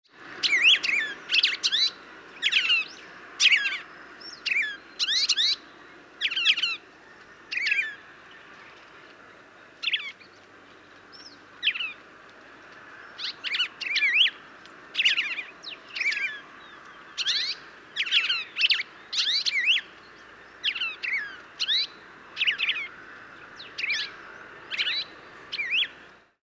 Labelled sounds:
Red-crested Cardinal (Paroaria coronata)
- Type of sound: song
- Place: Taco Pozo, Chaco, Argentina
- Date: 2013-10-22 09:00